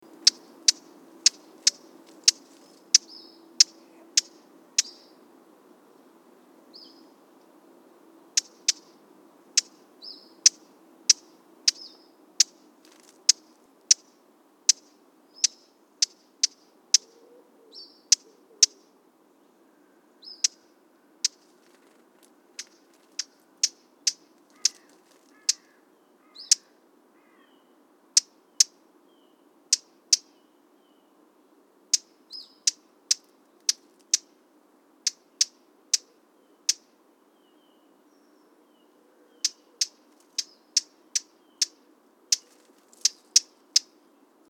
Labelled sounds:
Eurasian Blackcap (Sylvia atricapilla)
- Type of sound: call
- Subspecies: atricapilla
- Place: Forêt de Sénart (near Draveil), Essonne, Île-de-France, France
- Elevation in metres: 90
- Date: 2013-09-01 07:00
- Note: The classic adult call